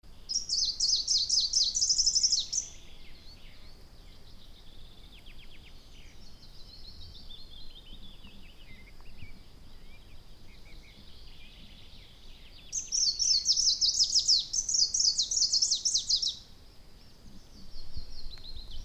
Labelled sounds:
Greenish Warbler (Phylloscopus trochiloides)
- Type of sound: song
- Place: Odnoga-Kuźmy, woj.podlaskie, Poland
- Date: 2011-06-05 15:00